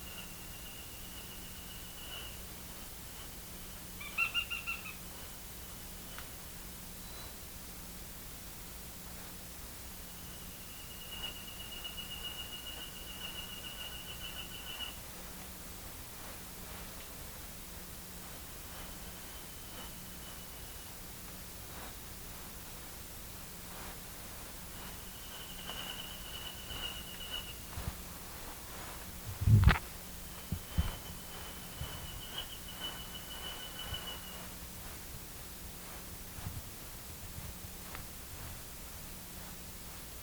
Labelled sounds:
Narino Tapaculo (Scytalopus vicinior)
- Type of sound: call